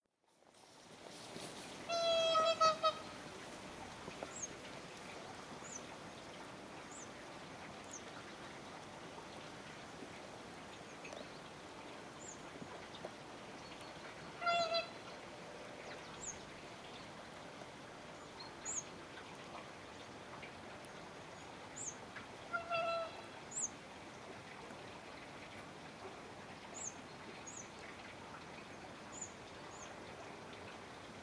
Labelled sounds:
Whooper Swan (Cygnus cygnus)
- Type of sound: call
- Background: Hawfinch (Coccothraustes coccothraustes)
- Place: Ilmatsalu, Estonia
- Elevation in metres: 30
- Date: 2021-10-01 08:00